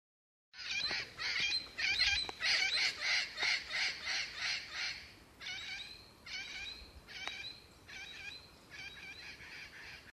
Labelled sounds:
Lilac-crowned Amazon (Amazona finschi)
- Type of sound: flight call
- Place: Cihuatlán, Jalisco, Mexico
- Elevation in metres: 80
- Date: 2020-05-03 08:30
- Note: A pair that flew as soon as they noticed me